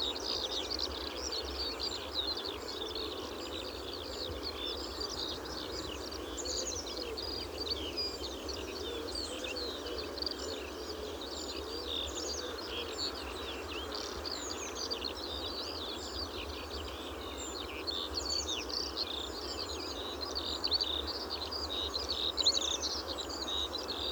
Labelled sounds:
Eurasian Skylark (Alauda arvensis)
- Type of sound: song